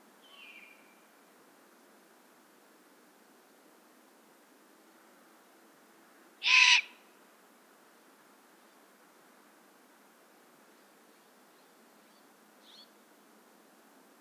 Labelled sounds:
Great Horned Owl (Bubo virginianus)